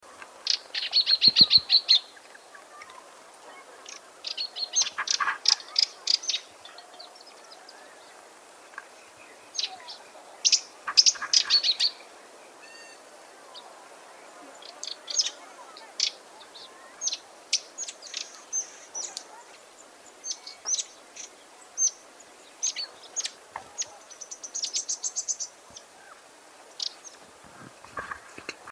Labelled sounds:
Somali Crombec (Sylvietta isabellina)
- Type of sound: call, song
- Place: Filtu area, Oromia, Ethiopia
- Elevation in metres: 1400
- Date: 2015-12-18